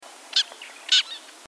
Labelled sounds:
Saunders's Gull (Chroicocephalus saundersi)
- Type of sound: flight call
- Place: Yangkou mudflats, Nantong Shi, Jiangsu Sheng, China
- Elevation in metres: 0
- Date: 2016-05-05 12:44